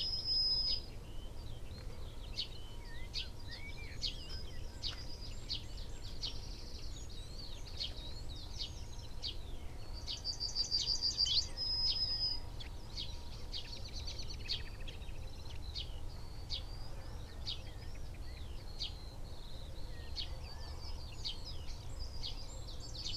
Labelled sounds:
Common Chiffchaff (Phylloscopus collybita)